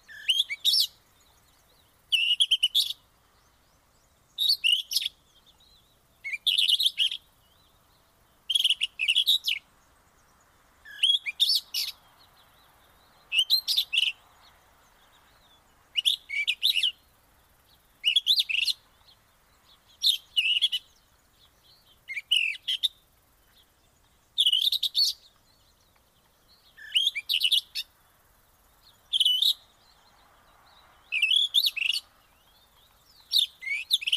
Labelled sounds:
Rufous-tailed Scrub Robin (Cercotrichas galactotes)
- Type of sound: song